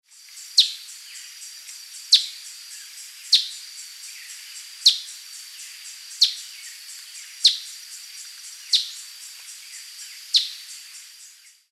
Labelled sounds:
Ruby-crowned Tanager (Tachyphonus coronatus)
- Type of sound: song
- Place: Reserva Yacutinga, Misiones, Argentina
- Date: 2003-03-19